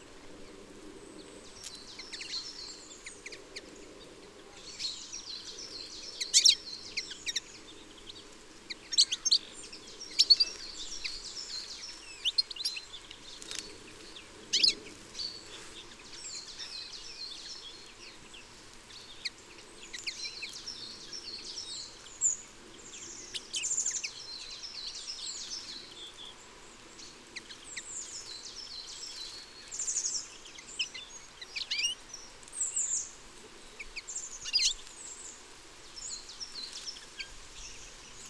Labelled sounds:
Common Linnet (Linaria cannabina)
- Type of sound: song